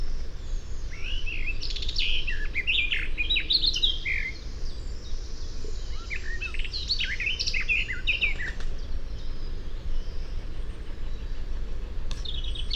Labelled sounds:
Garden Warbler (Sylvia borin)
- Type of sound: song
- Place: Wyre Forest, Worcestershire, England, United Kingdom
- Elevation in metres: 80
- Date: 2023-05-12 05:30